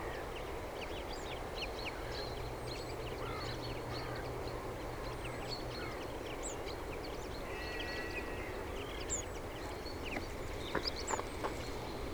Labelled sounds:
Olive-backed Pipit (Anthus hodgsoni)
- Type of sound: flight call
- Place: Audinghen, Pas-de-Calais, Hauts-de-France, France
- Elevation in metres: 50
- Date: 2022-10-09 09:00